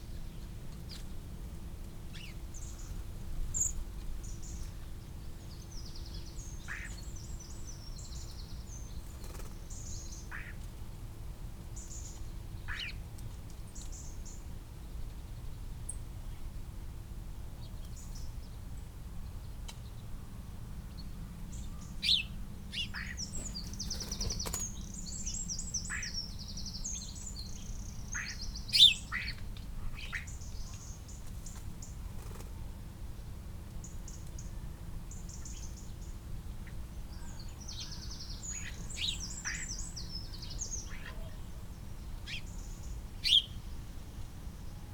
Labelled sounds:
Common Starling (Sturnus vulgaris)